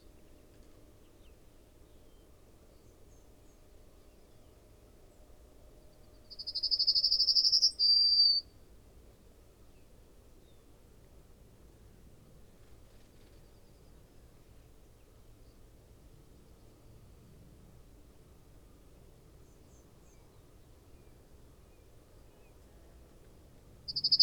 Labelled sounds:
Yellowhammer (Emberiza citrinella)
- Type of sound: song